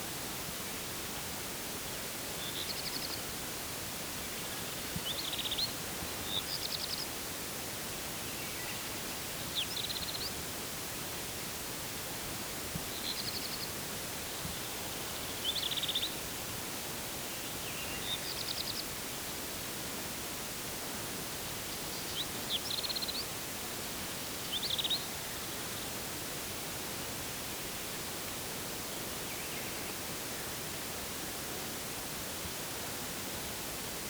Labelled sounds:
Caspian Snowcock (Tetraogallus caspius)
- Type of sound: song